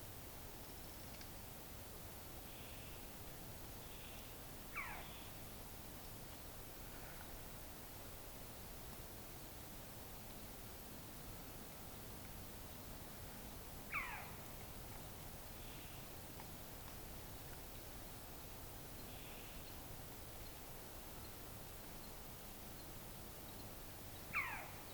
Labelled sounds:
Australian Owlet-nightjar (Aegotheles cristatus)
- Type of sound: call